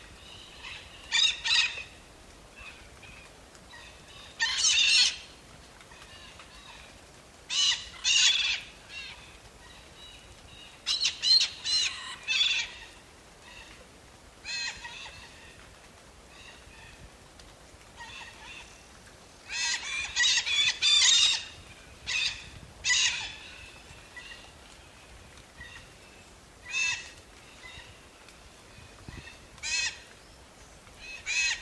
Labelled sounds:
Golden-plumed Parakeet (Leptosittaca branickii)
- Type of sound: call